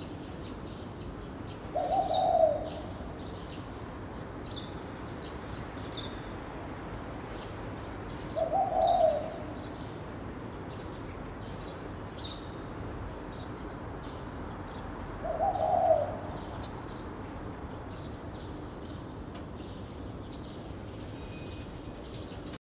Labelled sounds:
Spotted Dove (Spilopelia chinensis)
- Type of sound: song